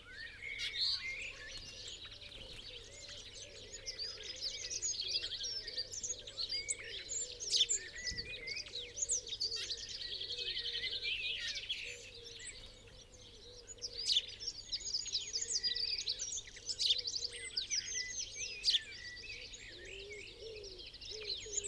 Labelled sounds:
Dunnock (Prunella modularis)